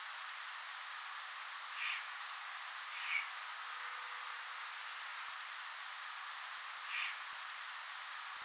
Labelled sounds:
Grey Heron (Ardea cinerea)
- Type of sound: flight call, nocturnal flight call
- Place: Ida Gerhard, Netherlands
- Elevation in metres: 10
- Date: 2020-08-18 05:29
- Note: these calls sound a bit like the Caspian Terns I recorded at the end of july, a few weeks ago